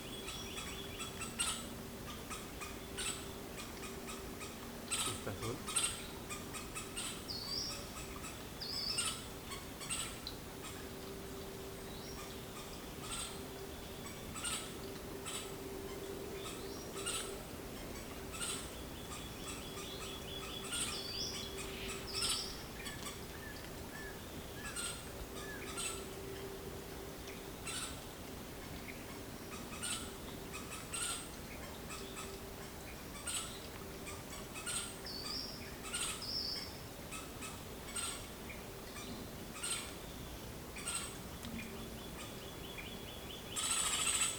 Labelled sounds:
Crimson-crested Woodpecker (Campephilus melanoleucos)
- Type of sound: song